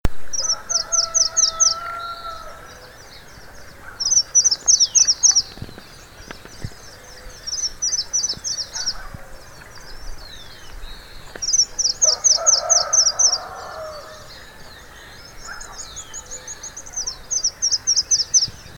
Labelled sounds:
Slate-throated Whitestart (Myioborus miniatus)
- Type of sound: song
- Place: Zetaquirá, Boyacá, Colombia
- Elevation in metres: 1700
- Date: 2015-10-21 05:30